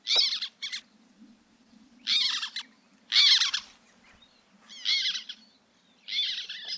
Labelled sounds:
Black Tern (Chlidonias niger)
- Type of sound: call
- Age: adult
- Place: Westbroek, De Bilt, Utrecht, Netherlands
- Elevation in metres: 0
- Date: 2022-06-20 15:08